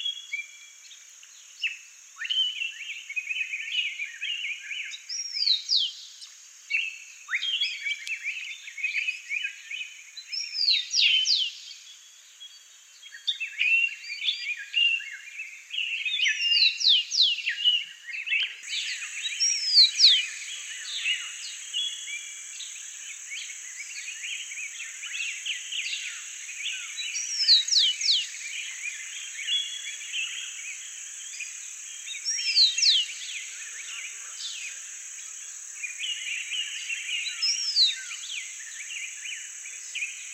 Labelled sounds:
Rufous-collared Sparrow (Zonotrichia capensis)
- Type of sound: song